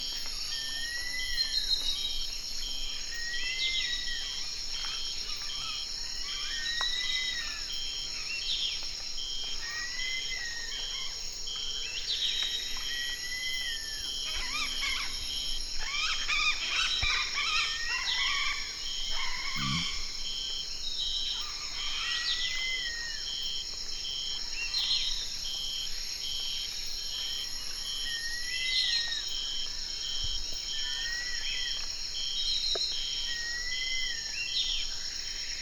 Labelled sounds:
Rufous-tailed Flatbill (Ramphotrigon ruficauda)
- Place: Sani Lodge, Sucumbíos, Ecuador
- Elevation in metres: 240
- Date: 2022-07-23 06:30